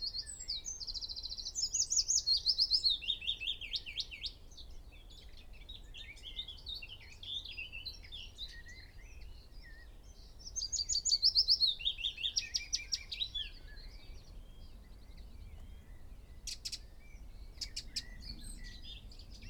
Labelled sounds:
Willow Warbler (Phylloscopus trochilus)
- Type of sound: song